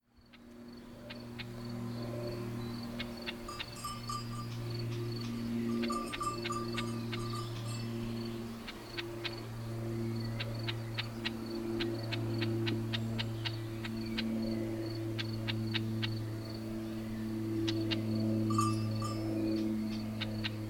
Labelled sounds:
Red-backed Shrike (Lanius collurio)
- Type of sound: alarm call
- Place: Naturpark Stromberg-Heuchelberg, Baden-Württemberg, Germany
- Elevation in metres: 300
- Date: 2016-06-19 19:30